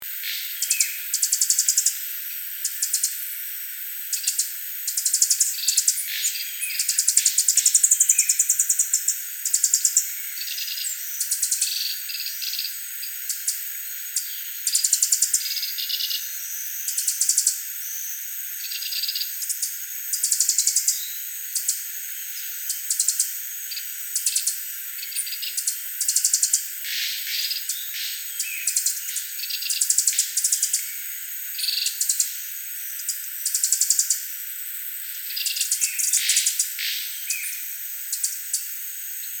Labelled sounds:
Rufous-winged Tanager (Tangara lavinia)
- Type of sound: call
- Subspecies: lavinia
- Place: Humedal del Yalare, Esmeraldas, Ecuador
- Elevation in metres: 30
- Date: 2008-01-18 13:30